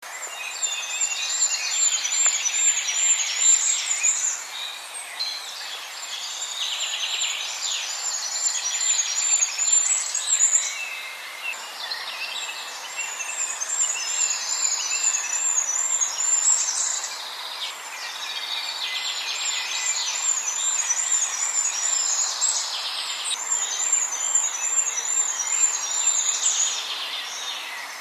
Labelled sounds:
Goldcrest (Regulus regulus)
- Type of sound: song
- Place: Königstuhl Heidelberg, Germany
- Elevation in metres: 350
- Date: 2018-05-10 17:30